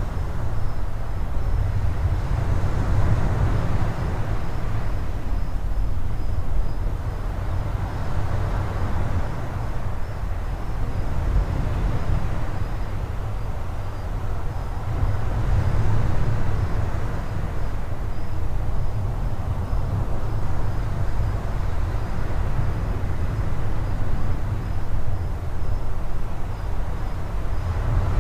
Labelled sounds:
White-rumped Swift (Apus caffer)